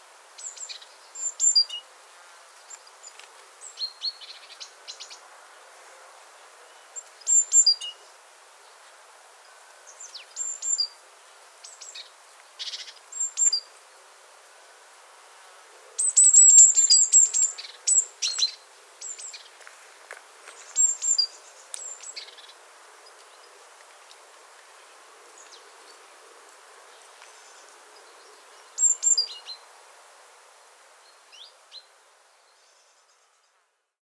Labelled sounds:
Great Tit (Parus major)